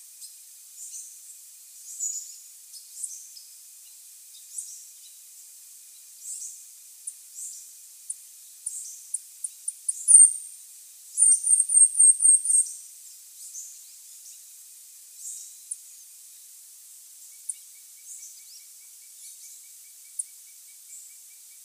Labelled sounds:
Dotted Tanager (Ixothraupis varia)
- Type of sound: song